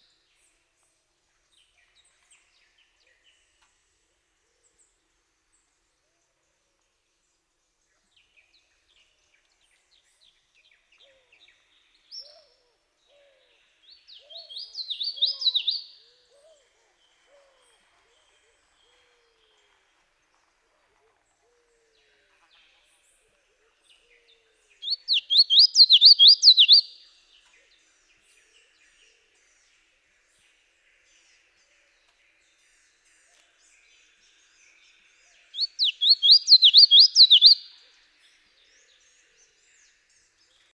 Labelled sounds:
Bahama Yellowthroat (Geothlypis rostrata)